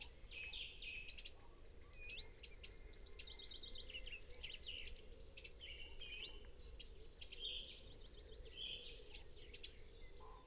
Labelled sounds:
Eurasian Wren (Troglodytes troglodytes)
- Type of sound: call, song
- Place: Ryedale District (near West Lutton), North Yorkshire, England, United Kingdom
- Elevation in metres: 100
- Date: 2015-06-08 06:21
- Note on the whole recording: Wren calls and song soundscape ... not filtered ... parabolic